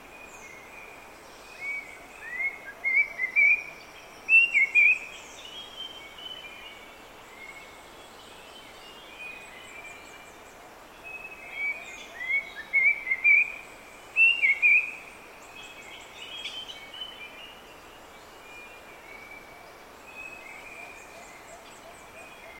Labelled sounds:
Rusty-breasted Cuckoo (Cacomantis sepulcralis)
- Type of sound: song